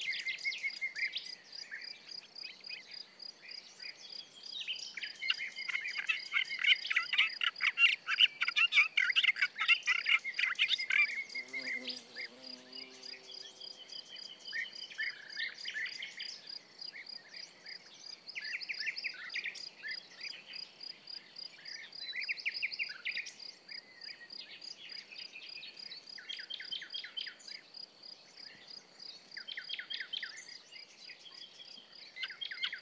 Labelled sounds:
Olive-tree Warbler (Hippolais olivetorum)
- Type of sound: song